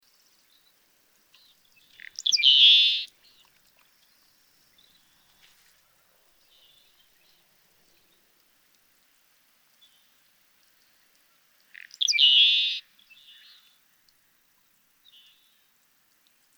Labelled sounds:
Seaside Sparrow (Ammospiza maritima)
- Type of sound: song
- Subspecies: peninsulae
- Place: Werner-Boyce Salt Springs State Park, Pasco Co., Florida, United States
- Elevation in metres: 1
- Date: 2012-05-22 19:20
- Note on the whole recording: natural vocalization; song from a bird (different individual than in XC108880) perched near the top of tall grass in a salt marsh